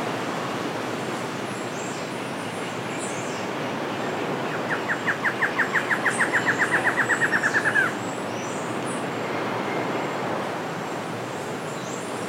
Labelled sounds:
Barred Antshrike (Thamnophilus doliatus)